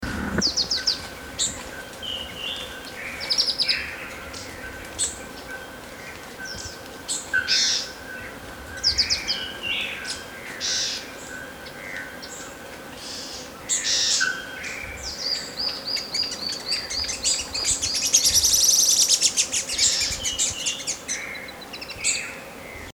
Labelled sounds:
Bay-ringed Tyrannulet (Phylloscartes sylviolus)
- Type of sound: call, song
- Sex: female, male
- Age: adult
- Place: Miracatu, São Paulo, Brazil
- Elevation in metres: 480
- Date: 2022-07-09 08:00